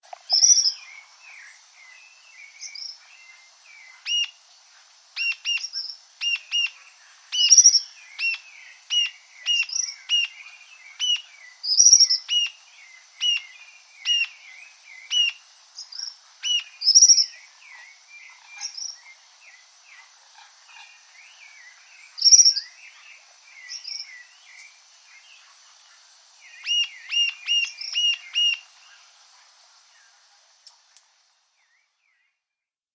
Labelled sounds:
Rufous-tailed Jacamar (Galbula ruficauda)
- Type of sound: call
- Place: Reserva Ecológica de Guapi Açu (REGUA), RJ, Brazil
- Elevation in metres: 30
- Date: 2015-10-30 11:30